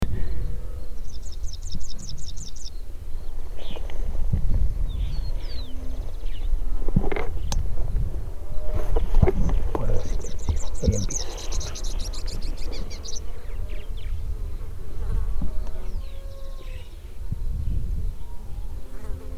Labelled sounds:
Greater Yellow Finch (Sicalis auriventris)
- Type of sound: song
- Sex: male
- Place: Cerro Curamalal (Serranías de Ventania), Pdo. Saavedra, Pcia. Buenos Aires, Argentina
- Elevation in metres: 956
- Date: 2015-11-30 10:00
- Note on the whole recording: Sicalis holmbergi: Ind 3 BLL483-05 rpb. Lopez-Lanus (2017) A new species of Yellow-Finch (Thraupidae: Sicalis) from